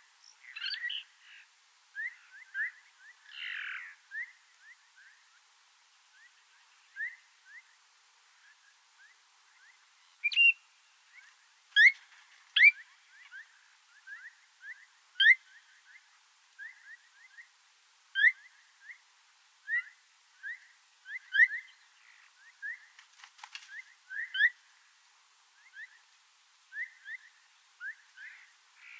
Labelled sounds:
Phainopepla (Phainopepla nitens)